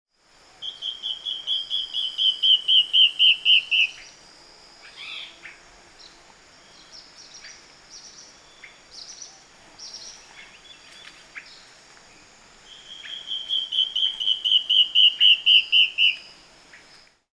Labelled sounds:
Black-faced Antbird (Myrmoborus myotherinus)
- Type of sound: song
- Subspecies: elegans
- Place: Wildsumaco, 5km NW Guagua Sumaco, Napo, Ecuador
- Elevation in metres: 1400
- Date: 2011-02-03 14:15